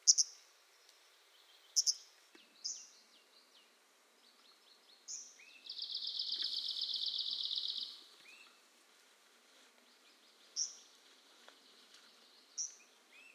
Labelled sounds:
Arctic Warbler (Phylloscopus borealis)
- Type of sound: call